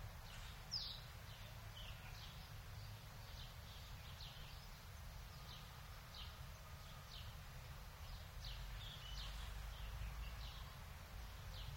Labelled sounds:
House Bunting (Emberiza sahari)
- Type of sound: song